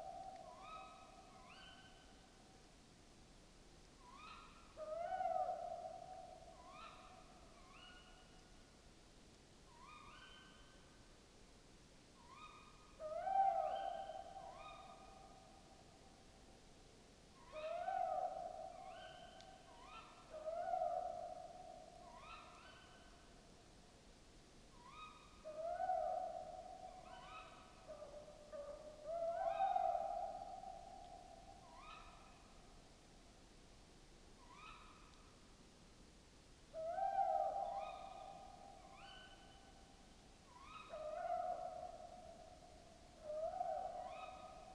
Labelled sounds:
Tawny Owl (Strix aluco)
- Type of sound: song